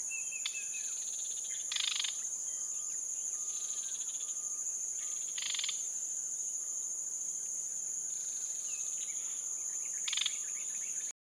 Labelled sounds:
Oriental Reed Warbler (Acrocephalus orientalis)
- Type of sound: call